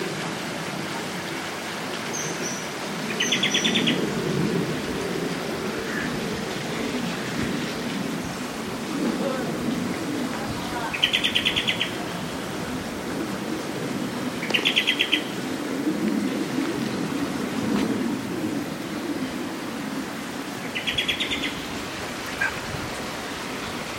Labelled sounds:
Indian Blackbird (Turdus simillimus)
- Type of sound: call
- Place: Valvan Dam, Lonavala, India
- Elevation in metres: 600
- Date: 2011-04-15 16:45